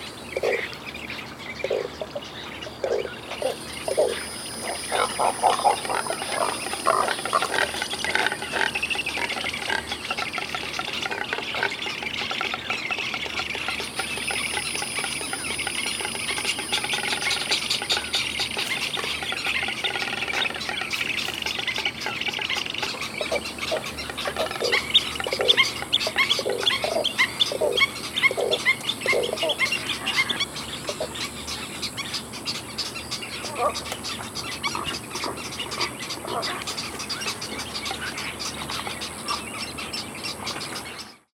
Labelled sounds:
Double-crested Cormorant (Nannopterum auritum)
- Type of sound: call